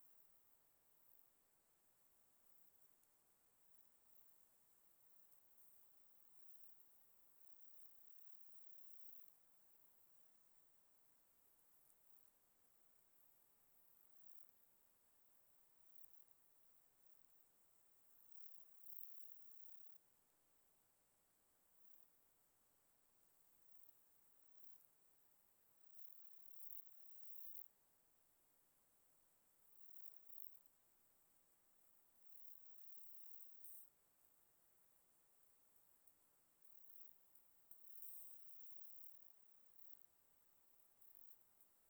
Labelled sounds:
Iberian Bush-cricket (Platycleis iberica)
- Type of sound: calling song
- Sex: male
- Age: adult
- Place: (Castilla y León: Avila) Campamento Valde(h)ascas 16 july 2019 loc 1, Spain
- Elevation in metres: 1480
- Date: 2019-07-16 12:42